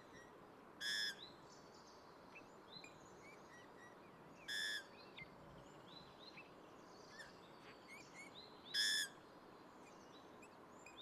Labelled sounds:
Eurasian Bullfinch (Pyrrhula pyrrhula)
- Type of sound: song